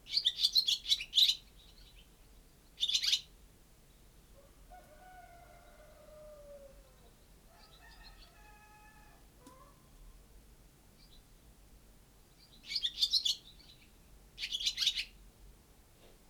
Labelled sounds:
Barn Swallow (Hirundo rustica)
- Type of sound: song